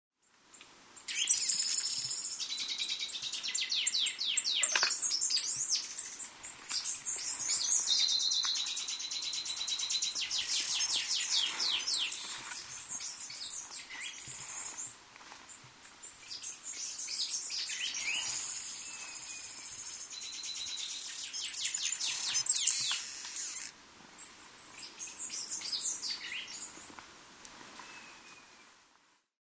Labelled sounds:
Black-fronted Brushfinch (Atlapetes nigrifrons)
- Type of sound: song
- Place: Páramo de Sabana Rubia, Perija, Cesar, Colombia
- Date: 2021-11-11 05:30
- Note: Song at dawn. Presumably this species